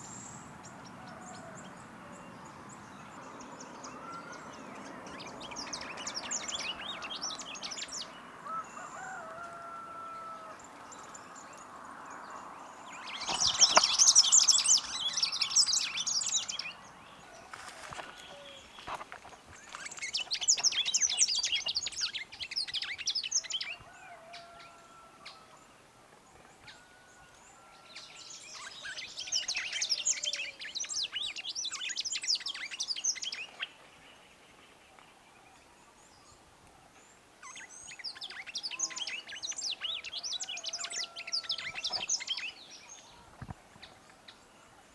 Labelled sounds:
Chestnut-crowned Sparrow-Weaver (Plocepasser superciliosus)
- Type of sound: song